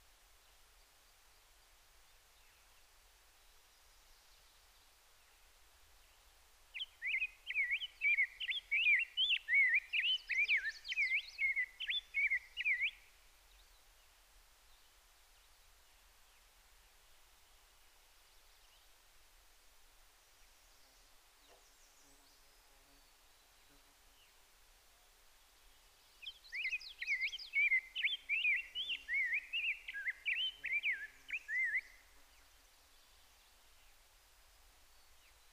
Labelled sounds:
Rose-breasted Grosbeak (Pheucticus ludovicianus)
- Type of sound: song